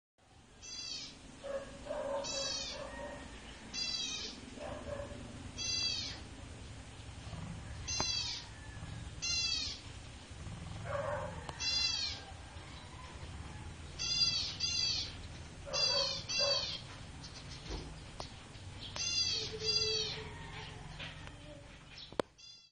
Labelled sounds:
Philippine Tailorbird (Orthotomus castaneiceps)
- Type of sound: call
- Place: CPAC, Murcia, Negros Occidental, Western Visayas, Philippines
- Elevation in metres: 220
- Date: 2016-12-21 12:00